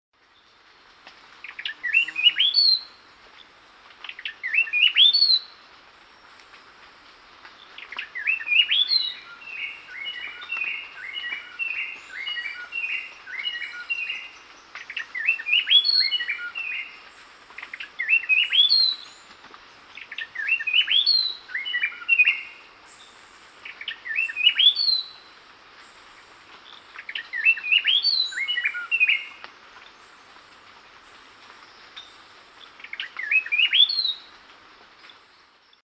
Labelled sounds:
Grey-breasted Wood Wren (Henicorhina leucophrys)
- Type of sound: duet
- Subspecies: hilaris
- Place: Esmeraldas: El Cristal Alto, Río Pachamama valley, Ecuador
- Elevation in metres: 1250